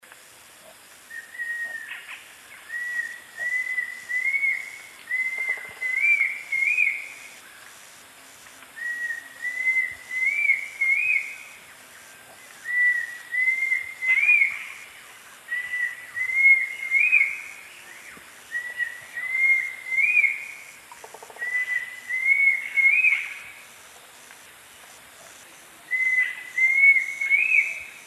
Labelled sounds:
Cinnamon Attila (Attila cinnamomeus)
- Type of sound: call, song
- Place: Rio Itapicurú, Carolina, Maranhão, Brazil
- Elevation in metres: 170
- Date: 2004-01-31 8:50
- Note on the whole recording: DCB 468-2